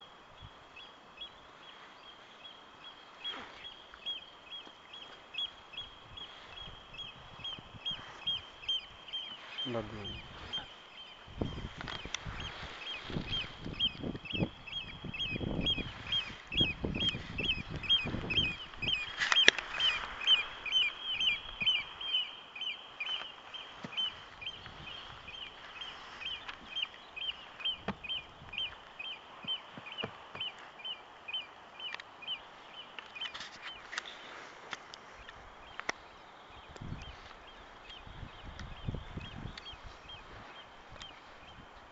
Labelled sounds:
Eurasian Oystercatcher (Haematopus ostralegus)
- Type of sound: alarm call
- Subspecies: longipes
- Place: Bolshaja Kokshaga, Russian Federation
- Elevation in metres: 80
- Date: 2013-04-30 09:00